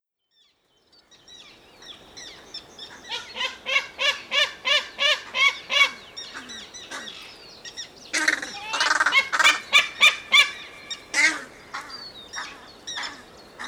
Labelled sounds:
White-tailed Eagle (Haliaeetus albicilla)
- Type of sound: call
- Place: Fårskäret, Nordmaling Municipality, Västerbottens län, Sweden
- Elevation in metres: 0
- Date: 2021-05-14 14:00